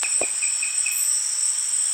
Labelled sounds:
Yellow-billed Jacamar (Galbula albirostris)
- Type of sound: call
- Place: Kourou, piste de la Montagne Plomb, French Guiana
- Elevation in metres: 10
- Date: 2019-04-30 07:00